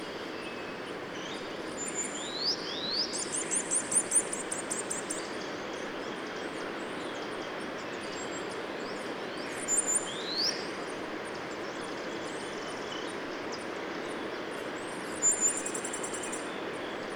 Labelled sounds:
Slate-colored Seedeater (Sporophila schistacea)
- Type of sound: song
- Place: Camino Shueller, Yulitunqui, Pozuzo, Pasco, Peru
- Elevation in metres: 1000
- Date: 2010-08-24 6:37